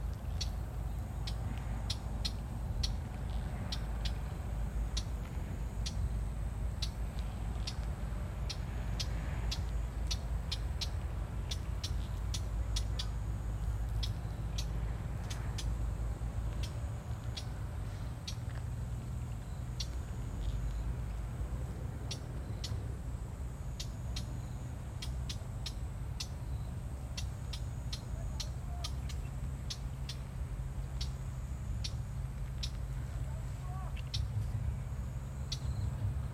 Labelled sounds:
Oriental Reed Warbler (Acrocephalus orientalis)
- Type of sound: call
- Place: West Liao River, Siping, Jilin, China
- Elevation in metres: 120
- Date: 2021-06-20 14:57